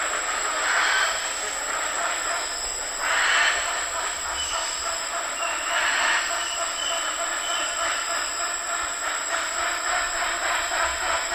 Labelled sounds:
Blyth's Hornbill (Rhyticeros plicatus)
- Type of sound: call
- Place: Weda, Central Halmahera, North Maluku, Indonesia
- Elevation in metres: 80
- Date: 2014-09-22 15:00